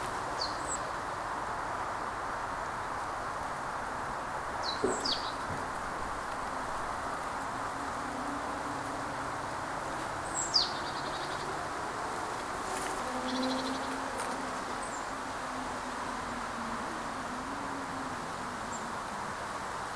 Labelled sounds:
Marsh Tit (Poecile palustris)
- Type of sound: call
- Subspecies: palustris
- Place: Enschede, Enschede, Overijssel, Netherlands
- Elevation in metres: 30
- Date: 2023-12-16 15:00